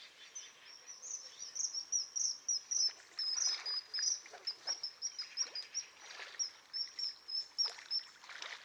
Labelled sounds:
Common Kingfisher (Alcedo atthis)
- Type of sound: alarm call, flight call
- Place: Herblay, Val-d'Oise, Île-de-France, France
- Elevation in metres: 20
- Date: 2019-11-24 08:30